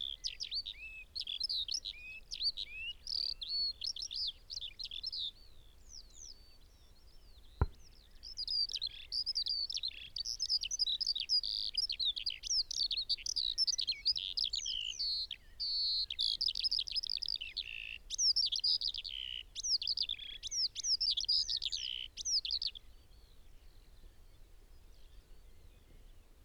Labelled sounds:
Eurasian Skylark (Alauda arvensis)
- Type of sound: song